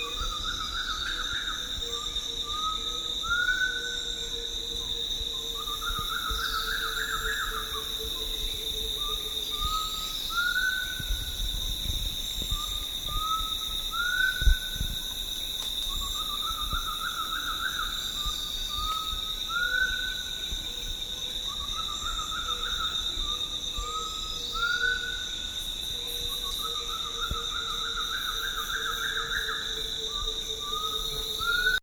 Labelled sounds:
Black Cuckoo (Cuculus clamosus)
- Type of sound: song